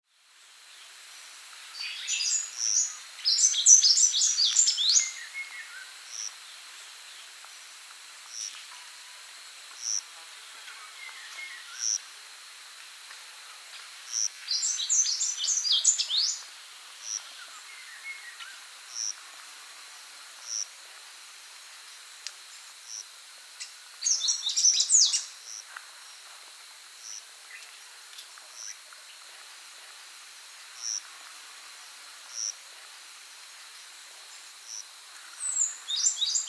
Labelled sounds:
Regal Sunbird (Cinnyris regius)
- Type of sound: call, song
- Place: Echuya Central Forest Reserve, Kabale, Western Region, Uganda
- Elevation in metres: 2400
- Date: 2015-02-25 10:15